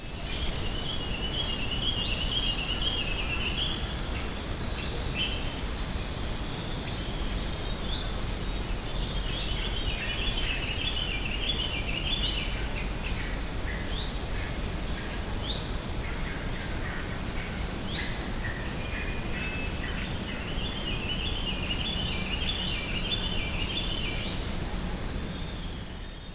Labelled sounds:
Grey Longbill (Macrosphenus concolor)
- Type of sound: song
- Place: Mabira Forest Reserve (The Rain Forest Lodge), Buikwe district, Uganda
- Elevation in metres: 1300
- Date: 2013-06-16 10:45